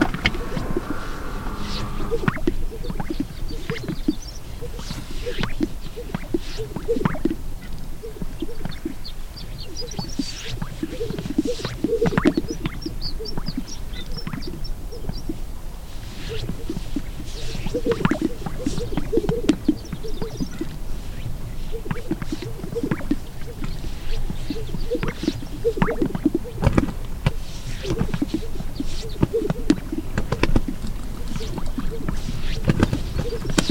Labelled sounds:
Sage Grouse (Centrocercus urophasianus)
- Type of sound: song